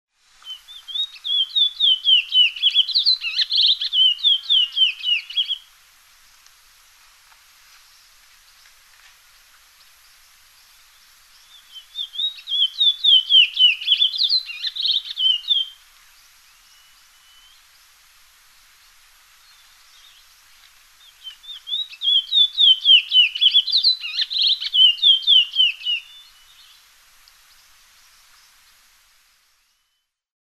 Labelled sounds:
Chestnut-bellied Seed Finch (Sporophila angolensis)
- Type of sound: song
- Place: Villa Lola area, Bolivar, Venezuela
- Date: 2003-08-06 17:30
- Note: ID certainty 100%. (Archiv. tape 176 side B track 32 seq. A)